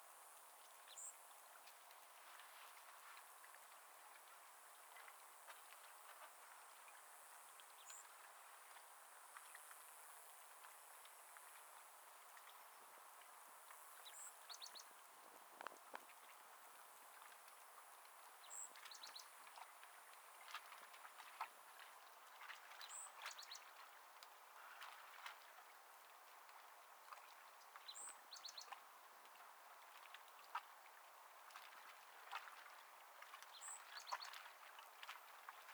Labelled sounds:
Five-striped Sparrow (Amphispizopsis quinquestriata)
- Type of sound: call
- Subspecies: septentrionalis
- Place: Topolobampo, Ahome, Sinaloa, Mexico
- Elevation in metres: 50
- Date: 2019-08-29 11:30